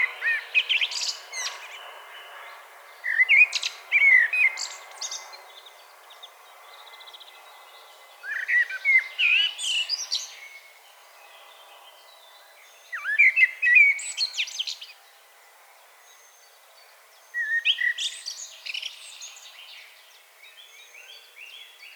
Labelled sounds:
Common Blackbird (Turdus merula)
- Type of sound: song